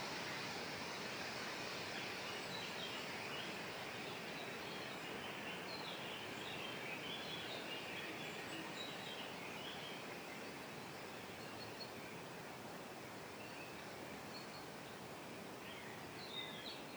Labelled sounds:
Eurasian Blackcap (Sylvia atricapilla)
- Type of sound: song